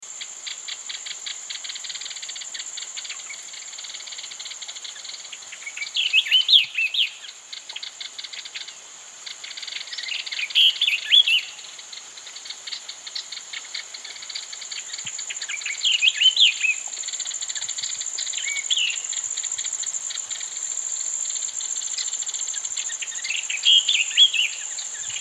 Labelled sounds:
Yellow-eyed Babbler (Chrysomma sinense)
- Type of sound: call, song
- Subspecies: nasale
- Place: Nilgala Forest, Uva Province, Sri Lanka
- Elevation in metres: 260
- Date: 2014-12-19